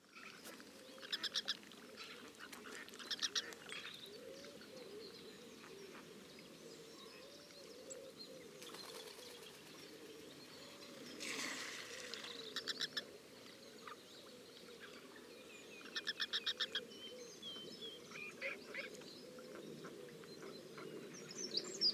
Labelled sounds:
Common Tern (Sterna hirundo)
- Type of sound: call
- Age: juvenile
- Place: Great Britain (near Layer Breton), Essex, England, United Kingdom
- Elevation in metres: 20
- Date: 2022-08-29 07:30
- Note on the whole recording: Well grown juvenile calling from the edge of the reservoir. Later in the recording the calls get louder and faster, which is when the parent bird arrives with food (a small fish)